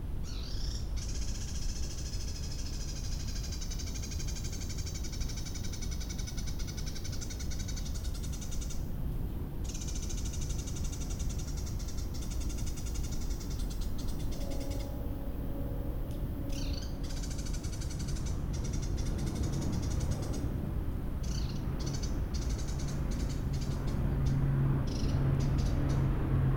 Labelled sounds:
Rufous-breasted Wren (Pheugopedius rutilus)
- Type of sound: call, song
- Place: Parque Metropolitano, Panama City, Panama
- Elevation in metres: 100
- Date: 2017-04-17 10:33